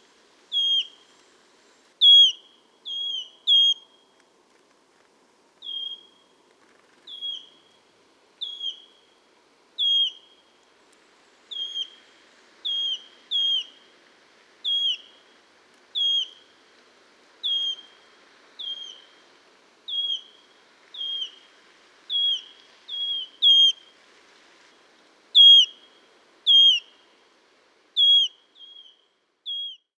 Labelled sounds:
Wood Warbler (Phylloscopus sibilatrix)
- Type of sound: alarm call